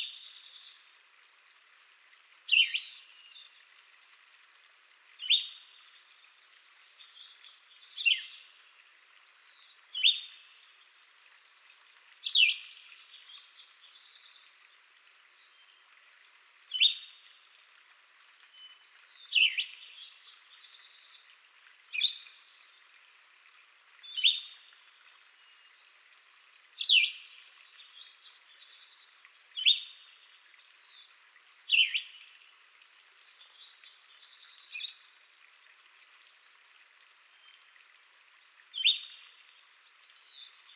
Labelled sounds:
Plumbeous Vireo (Vireo plumbeus)
- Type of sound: song